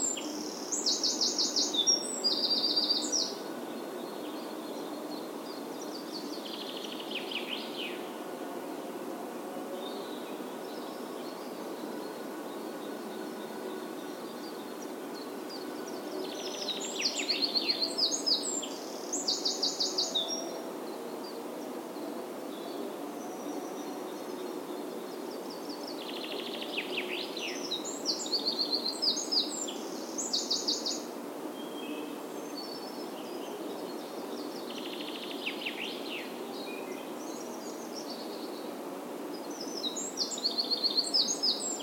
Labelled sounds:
Common Chaffinch (Fringilla coelebs)
- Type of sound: song